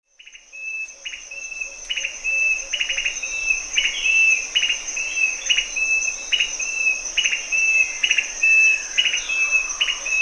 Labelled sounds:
Trilling Tailorbird (Orthotomus chloronotus)
- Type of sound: song
- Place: Hamut, Baliuag, Sierra Madre Mountains, Luzon, Philippines
- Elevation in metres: 800